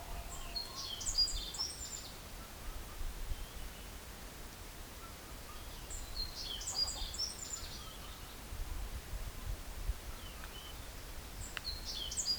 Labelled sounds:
Black-faced Bunting (Emberiza spodocephala)